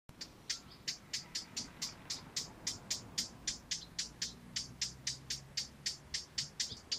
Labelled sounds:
Eurasian Blackcap (Sylvia atricapilla)
- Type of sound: alarm call
- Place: Dahme-Spreewald (near Heidesee), Brandenburg, Germany
- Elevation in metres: 40
- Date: 2015-08-05 05:30